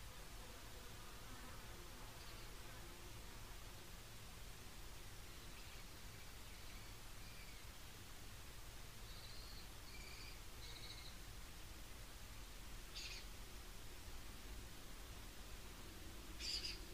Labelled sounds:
Lesser Kestrel (Falco naumanni)